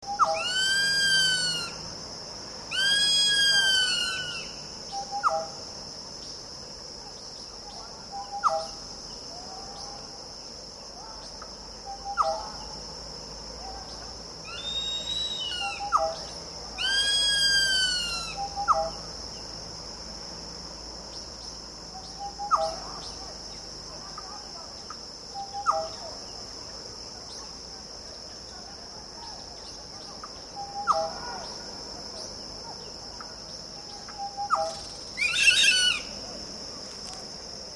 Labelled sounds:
Black Sparrowhawk (Accipiter melanoleucus)
- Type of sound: call
- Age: juvenile
- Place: Golf Club, Kigali, Rwanda
- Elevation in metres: 1400
- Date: 2012-02-16
- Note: Juvenile near nest with Tropical Boubou duetting nearby